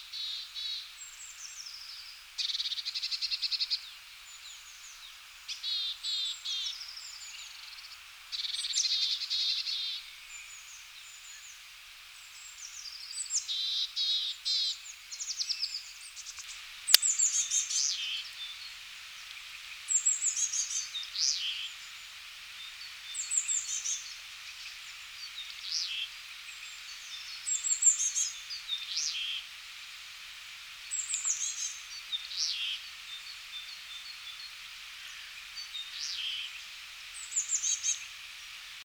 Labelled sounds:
Willow Tit (Poecile montanus)